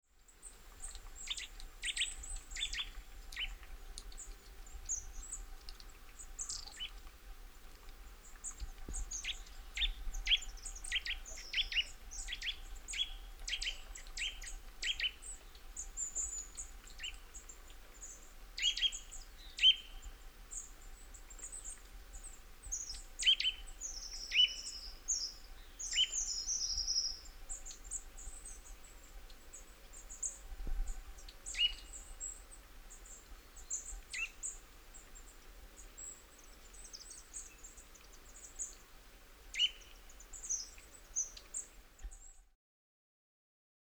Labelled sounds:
Eurasian Nuthatch (Sitta europaea)
- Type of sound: call
- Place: Gmina Iłowo-Osada (near Iłowo-Osada), Działdowo County, Warmian-Masurian Voivodeship, Poland
- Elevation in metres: 160
- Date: 2017-01-14 09:30